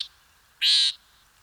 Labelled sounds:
Loggerhead Shrike (Lanius ludovicianus)
- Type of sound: call
- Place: Laguna de Texcoco, Texcoco Municipality, Estado de México, Mexico
- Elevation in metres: 2200
- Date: 2022-08-15 12:48